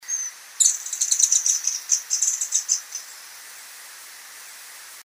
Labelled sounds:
Minas Gerais Tyrannulet (Phylloscartes roquettei)
- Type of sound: song
- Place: Caetité, Bahia, Brazil
- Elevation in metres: 850
- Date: 2011-08-11